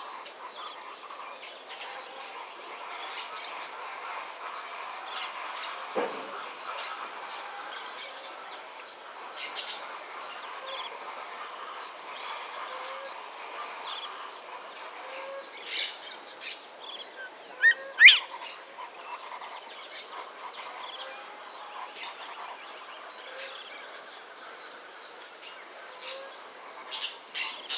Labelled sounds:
Crested Bobwhite (Colinus cristatus)
- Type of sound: song